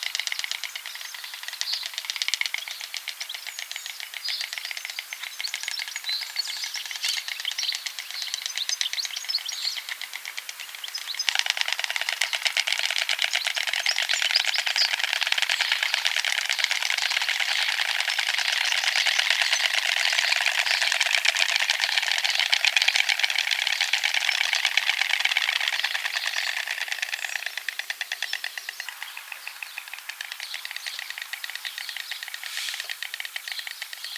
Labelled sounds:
White Stork (Ciconia ciconia)
- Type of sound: alarm call, call, dawn song, duet
- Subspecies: ciconia
- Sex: female, male
- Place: Novovolodymyrivka, Yelanets'kyi district, Mykolaivs'ka oblast, Ukraine
- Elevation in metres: 80
- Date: 2023-03-19 08:30
- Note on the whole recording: Самец и самка токование на гнезде 80(м) над у уровнем моря